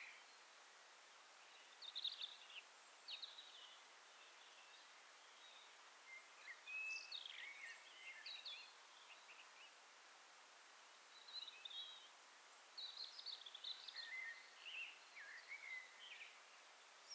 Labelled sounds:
Peregrine Falcon (Falco peregrinus)
- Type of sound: call